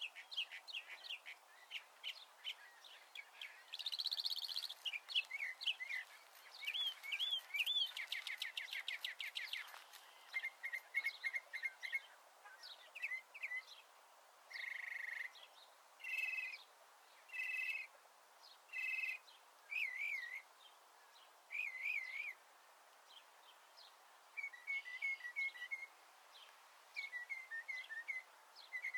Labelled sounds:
Northern Mockingbird (Mimus polyglottos)